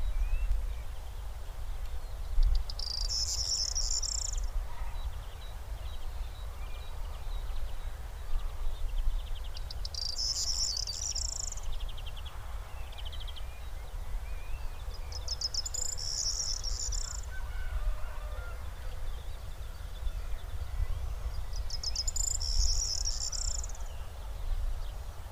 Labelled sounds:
Corn Bunting (Emberiza calandra)
- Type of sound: song